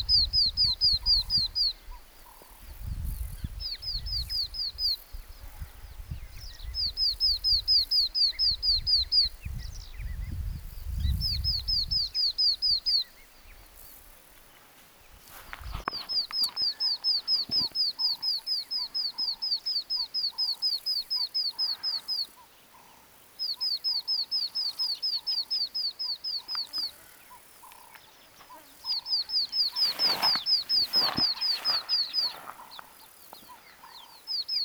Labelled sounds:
Rufous-eared Warbler (Malcorus pectoralis)
- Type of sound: call